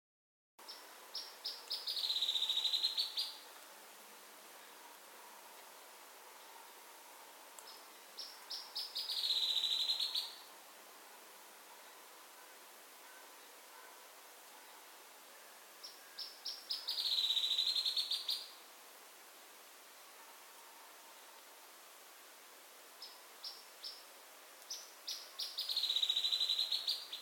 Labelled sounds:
Lesser Woodcreeper (Xiphorhynchus fuscus)
- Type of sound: song
- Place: Nova Veneza, Santa Catarina, Brazil
- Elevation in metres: 100
- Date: 2012-09-10 17:30